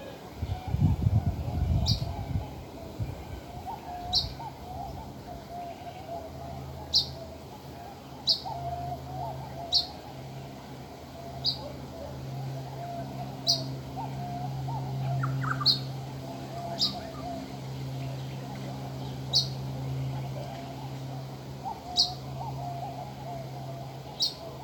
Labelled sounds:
Red-headed Myzomela (Myzomela erythrocephala)
- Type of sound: call